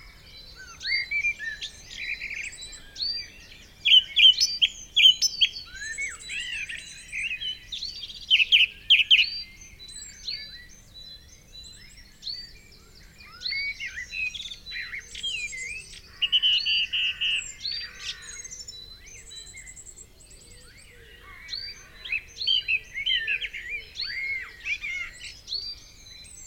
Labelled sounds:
Song Thrush (Turdus philomelos)
- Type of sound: song